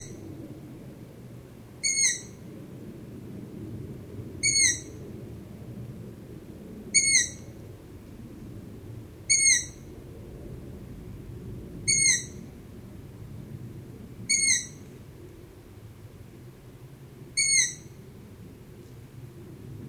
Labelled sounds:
Long-eared Owl (Asio otus)
- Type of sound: alarm call, begging call
- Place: Lake Hughes Road, Los Angeles County, California, United States
- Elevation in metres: 600
- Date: 2016-05-20 20:13